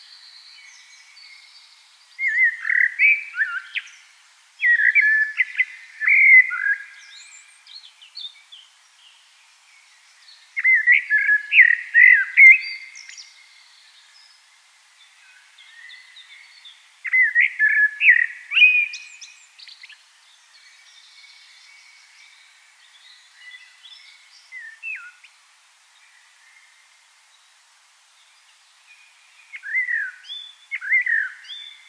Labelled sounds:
Common Blackbird (Turdus merula)
- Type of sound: song